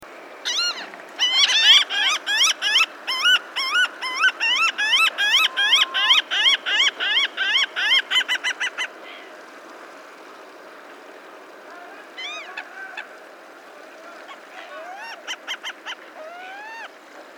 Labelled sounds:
Franklin's Gull (Leucophaeus pipixcan)
- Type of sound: call
- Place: Chonchi, X Region, Chile
- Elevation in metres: 0
- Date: 2010-02-07 09:15
- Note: long calls given by a perched bird when another of the same species flew in to the same area